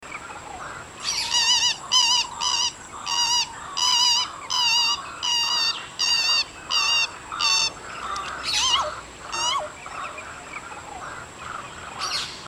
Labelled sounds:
Pheasant-tailed Jacana (Hydrophasianus chirurgus)
- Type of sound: call
- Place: Debarawewa, Sri Lanka
- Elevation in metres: 20
- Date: 2014-04-01 17:40
- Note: calls from one of the pair in XC190862 flushing in front of me